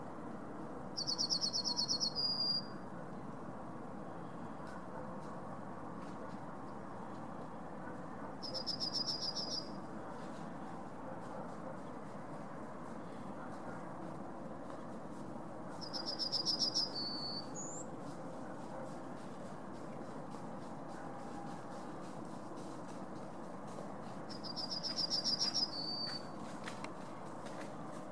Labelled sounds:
Yellowhammer (Emberiza citrinella)
- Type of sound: song
- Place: Buštěhrad, Kladno District, Central Bohemian Region, Czech Republic
- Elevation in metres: 340
- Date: 2017-02-15 17:30
- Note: Part of a project where I individually recognize Yellowhammers from their sonograms. This particular bird is called Karel